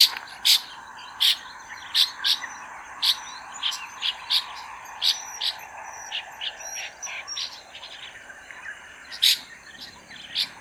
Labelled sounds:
Chestnut-tailed Starling (Sturnia malabarica)
- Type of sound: call, song
- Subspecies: nemoricola
- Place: Thap Yao (near Bangkok), Lat Krabang, Krung Thep Maha Nakhon, Thailand
- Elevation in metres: 0
- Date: 2023-12-13 07:05